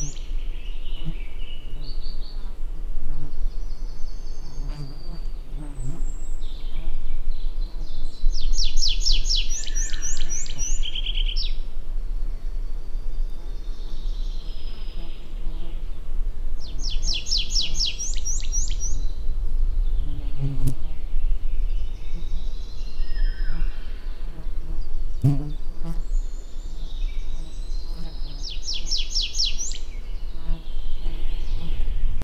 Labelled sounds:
Tree Pipit (Anthus trivialis)
- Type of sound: song